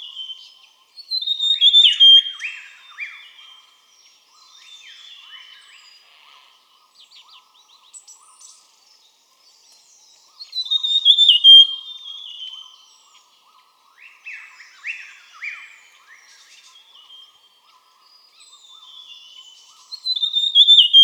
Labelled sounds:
Rufous Sibia (Heterophasia capistrata)